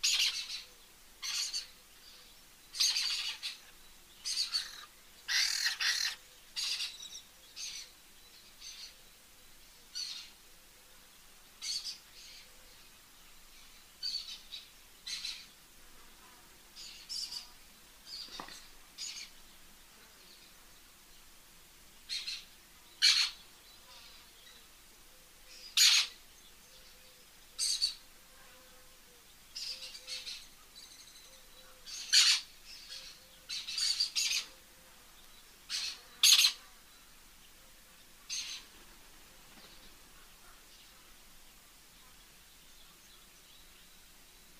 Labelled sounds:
Lesser Kestrel (Falco naumanni)